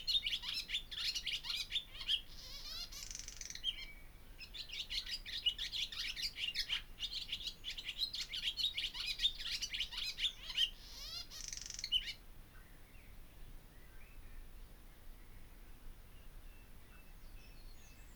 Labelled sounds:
Barn Swallow (Hirundo rustica)
- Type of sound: song